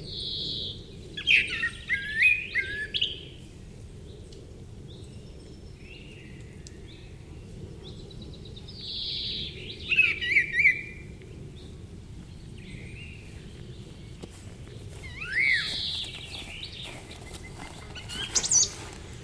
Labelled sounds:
Song Thrush (Turdus philomelos)
- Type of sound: song